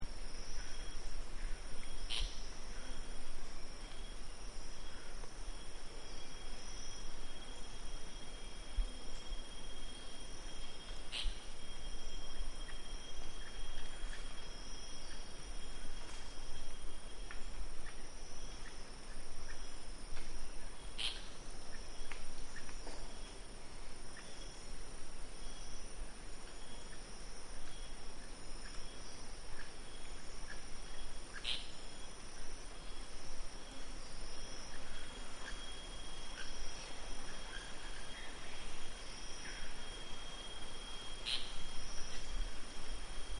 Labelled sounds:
Black-tailed Tityra (Tityra cayana)
- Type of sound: song
- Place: Cristalino Jungle Lodge, MT, Brazil
- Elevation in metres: 260
- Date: 2011-09-25 10:24